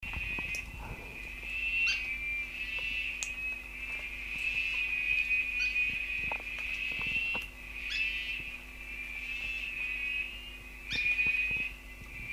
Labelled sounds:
Mountain Owlet-nightjar (Aegotheles albertisi)
- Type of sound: call
- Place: Kumul Lodge, Enga province, Papua New Guinea
- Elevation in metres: 2800
- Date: 2009-08-28 03:00